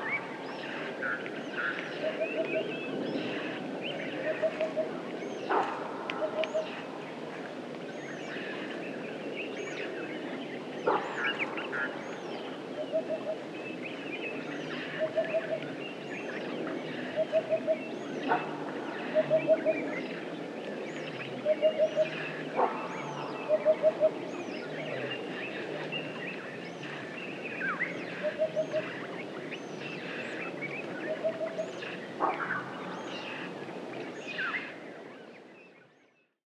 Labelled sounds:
African Hoopoe (Upupa africana)
- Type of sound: song